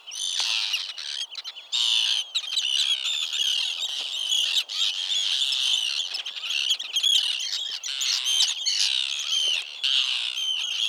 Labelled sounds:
Arctic Tern (Sterna paradisaea)